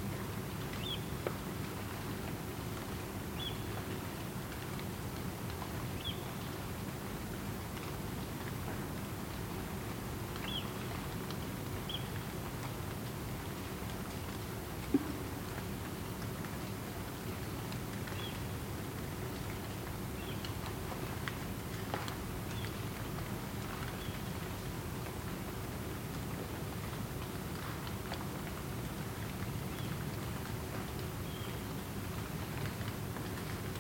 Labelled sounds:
Eurasian Oystercatcher (Haematopus ostralegus)
- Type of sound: nocturnal flight call